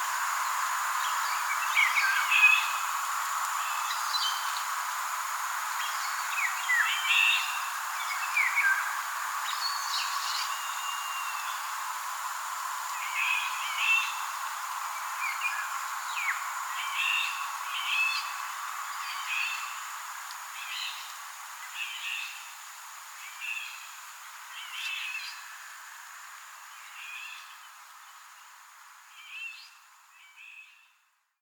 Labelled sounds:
Eurasian Golden Oriole (Oriolus oriolus)